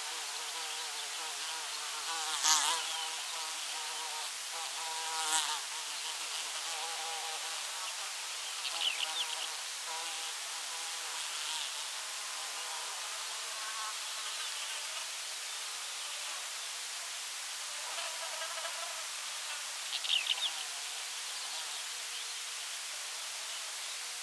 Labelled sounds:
Western Black-eared Wheatear (Oenanthe hispanica)